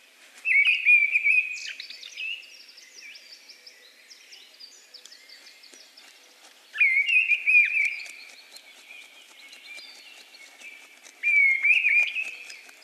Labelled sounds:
Mistle Thrush (Turdus viscivorus)
- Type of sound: song